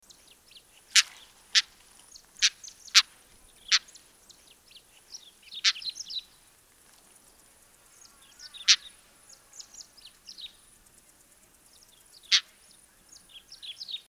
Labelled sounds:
Pied Wheatear (Oenanthe pleschanka)
- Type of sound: call
- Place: Awash National Park, Ethiopia
- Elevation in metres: 1000
- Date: 2014-12-23 16:00
- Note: natural vocalization; calls from a male bird perched low in open savanna